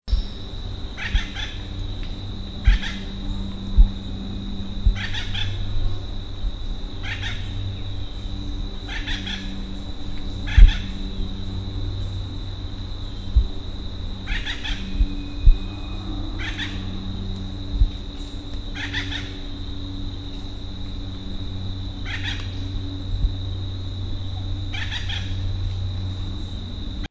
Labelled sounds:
Acorn Woodpecker (Melanerpes formicivorus)
- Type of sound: song
- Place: Tena, Laguna de pedro palo, Cundinamarca, Colombia
- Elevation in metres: 1950
- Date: 2011-12-19 08:00